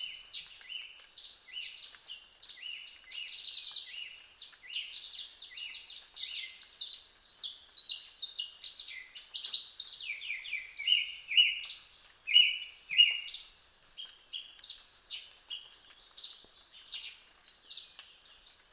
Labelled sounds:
Ochre-breasted Tanager (Chlorothraupis stolzmanni)
- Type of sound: song